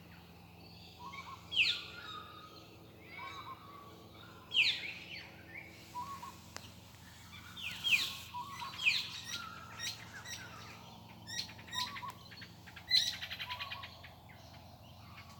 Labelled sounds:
White-gaped Honeyeater (Stomiopera unicolor)
- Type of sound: song
- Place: Batchelor, Coomalie Shire, Northern Territory, Australia
- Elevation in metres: 110
- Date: 2021-08-21 07:05